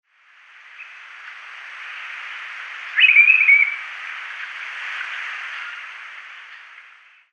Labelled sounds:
Helmeted Manakin (Antilophia galeata)
- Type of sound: song
- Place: Mbaracayu, Aguara nu, Canindeyu, Paraguay
- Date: 2000-11-11